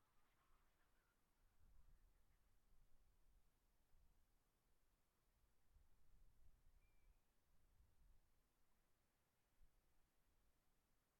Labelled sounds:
Manx Shearwater (Puffinus puffinus)